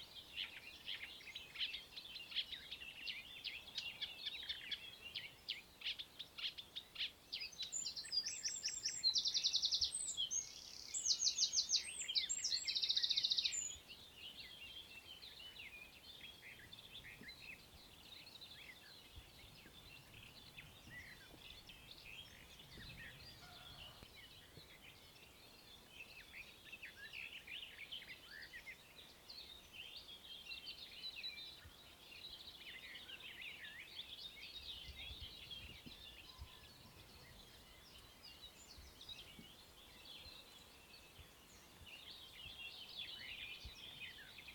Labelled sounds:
Marsh Warbler (Acrocephalus palustris)
- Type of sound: song